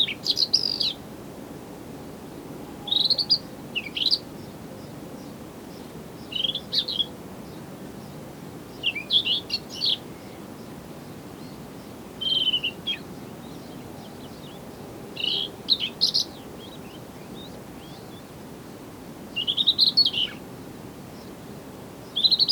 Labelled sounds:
Rufous-tailed Scrub Robin (Cercotrichas galactotes)
- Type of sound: song